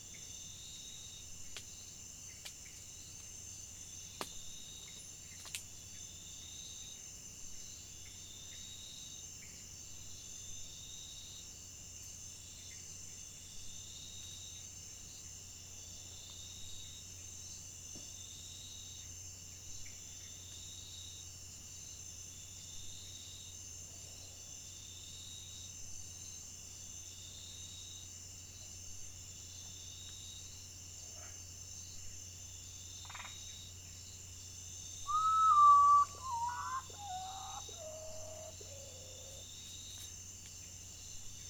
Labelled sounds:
Common Potoo (Nyctibius griseus)
- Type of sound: song